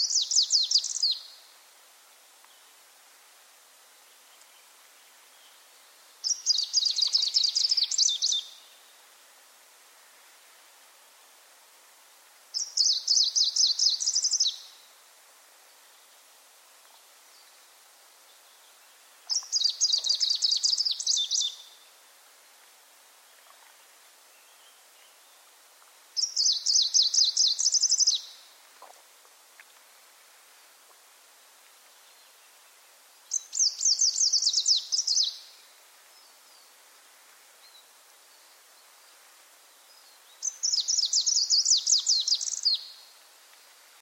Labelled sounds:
Greenish Warbler (Phylloscopus trochiloides)
- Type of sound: song